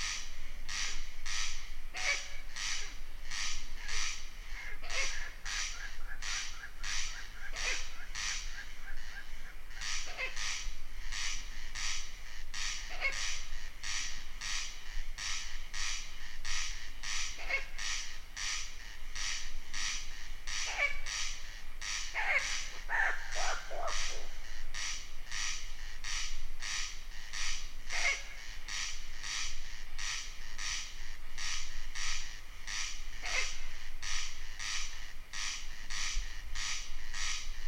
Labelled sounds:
Ural Owl (Strix uralensis)
- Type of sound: call